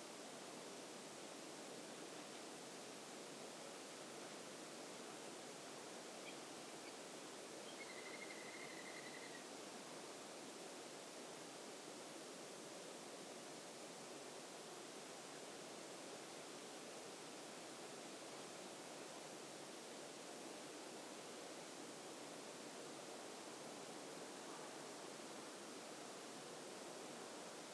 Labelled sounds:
Little Grebe (Tachybaptus ruficollis)